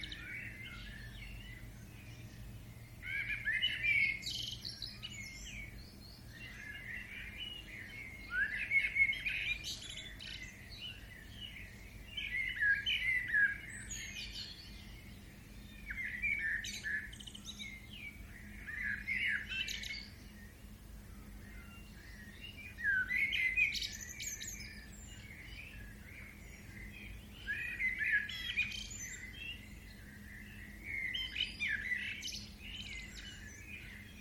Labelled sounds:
Common Blackbird (Turdus merula)
- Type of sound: song